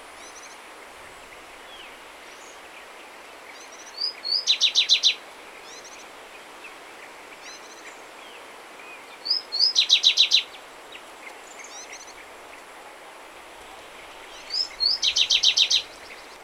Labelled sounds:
Cinnamon Bracken Warbler (Bradypterus cinnamomeus)
- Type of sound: song